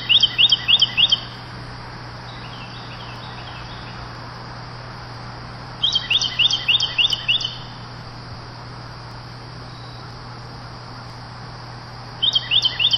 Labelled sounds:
Carolina Wren (Thryothorus ludovicianus)
- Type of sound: song